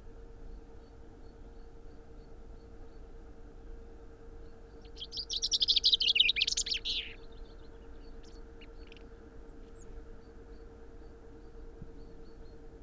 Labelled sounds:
Common Chaffinch (Fringilla coelebs)